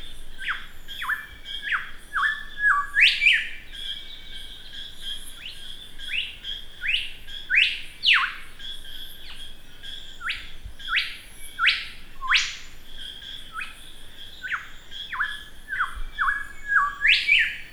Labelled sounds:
Oriole Whistler (Pachycephala orioloides)
- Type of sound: song